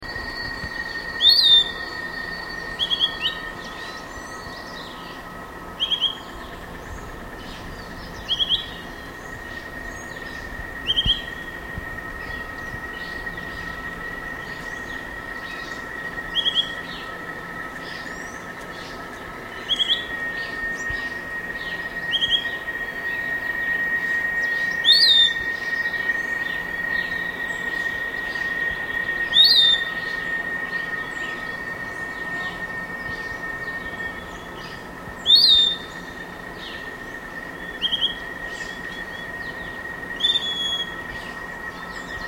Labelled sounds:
Piratic Flycatcher (Legatus leucophaius)
- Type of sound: call
- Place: Gamboa, Colon province, Panama
- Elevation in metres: 100
- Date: 2009-03-22 9:00